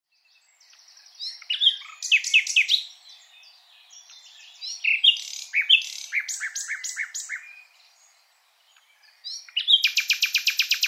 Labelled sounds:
Common Nightingale (Luscinia megarhynchos)
- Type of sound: song
- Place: Oude Rijs, Meijendel, Wassenaar, ZH, Netherlands
- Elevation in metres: 4
- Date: 2014-05-23 05:05